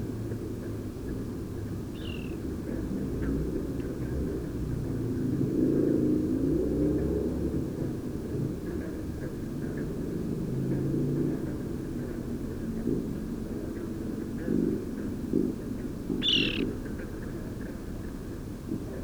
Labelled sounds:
Virginia Rail (Rallus limicola)
- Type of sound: nocturnal flight call
- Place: Township Of Cavan Monaghan (near Millbrook), Peterborough County, Ontario, Canada
- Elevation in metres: 260
- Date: 2022-07-17 02:00
- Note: Migrating, first call faint, second call louder